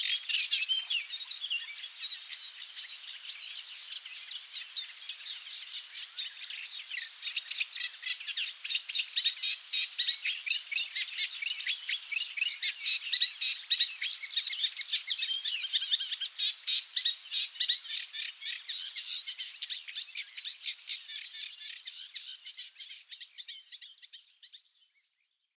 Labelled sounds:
Eurasian Reed Warbler (Acrocephalus scirpaceus)
- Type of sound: song